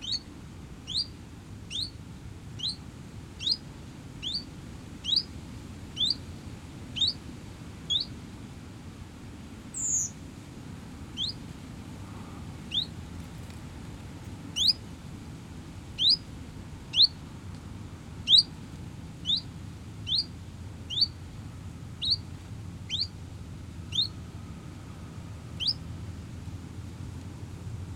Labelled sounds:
Common Chiffchaff (Phylloscopus collybita)
- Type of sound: call